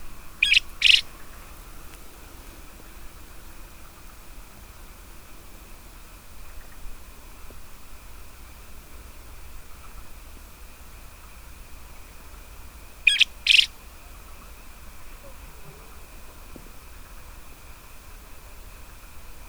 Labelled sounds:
Japanese Quail (Coturnix japonica)
- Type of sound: song